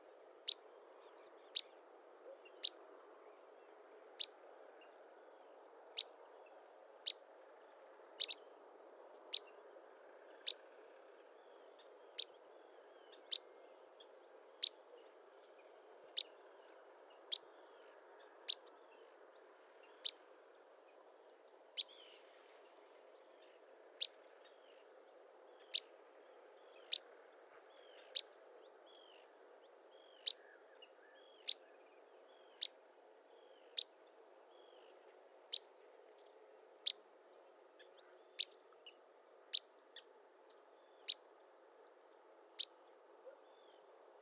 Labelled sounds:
Meadow Pipit (Anthus pratensis)
- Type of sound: alarm call